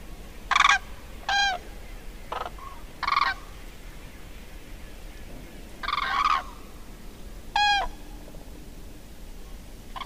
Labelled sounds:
Common Crane (Grus grus)
- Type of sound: flight call